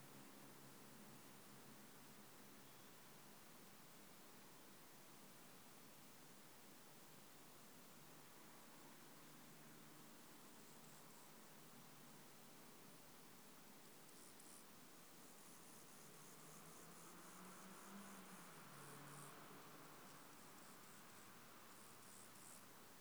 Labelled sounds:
Chorthippus mollis
- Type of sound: calling song